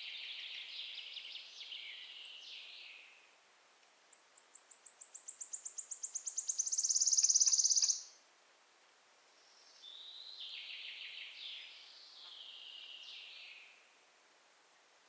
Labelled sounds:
Wood Warbler (Phylloscopus sibilatrix)
- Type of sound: song